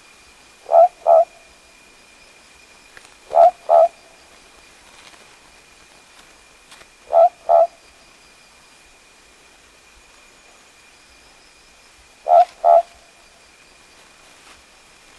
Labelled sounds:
Australian Boobook (Ninox boobook)